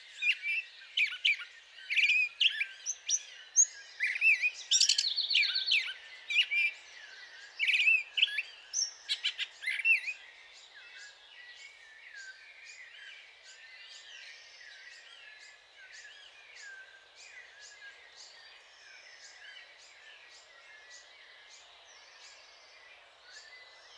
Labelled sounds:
Curve-billed Thrasher (Toxostoma curvirostre)
- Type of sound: song